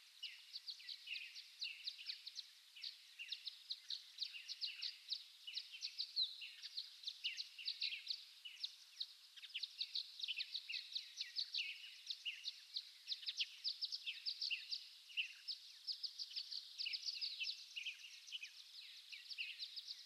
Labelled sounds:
Western Bluebird (Sialia mexicana)
- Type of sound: dawn song